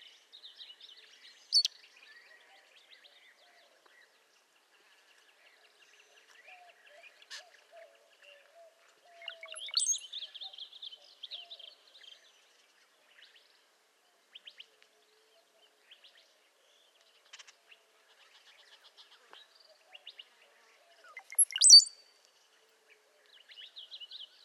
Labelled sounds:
Brown-headed Cowbird (Molothrus ater)
- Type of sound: song